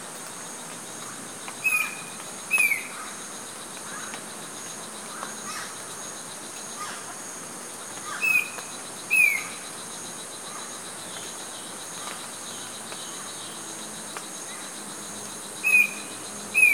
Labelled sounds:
Chestnut-backed Antbird (Poliocrania exsul)
- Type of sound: song
- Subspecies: exsul
- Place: La Selva Biological Station, Costa Rica
- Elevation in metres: 60
- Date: 2019-07-20 10:30